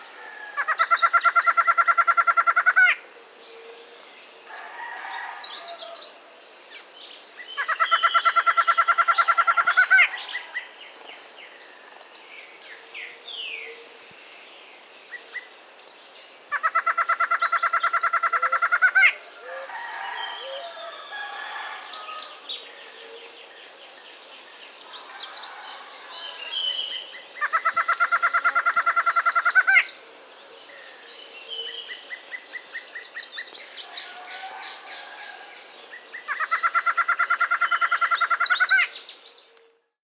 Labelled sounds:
Black-crowned Antshrike (Thamnophilus atrinucha)
- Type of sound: song
- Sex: male
- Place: Mana Dulce, Cundinamarca, Colombia
- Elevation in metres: 380
- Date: 2020-05-02 07:00